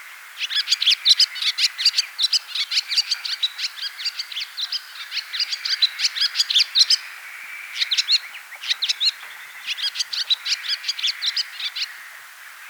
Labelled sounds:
Barn Swallow (Hirundo rustica)
- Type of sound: song
- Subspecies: rustica
- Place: Ananuri, Zotikiantkari, Mtskheta-Mtianeti, Georgia
- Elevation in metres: 850
- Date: 2019-06-02 04:30
- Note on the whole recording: bird singing in flight; first bird species in the local dawn chorus, even before Common Redstart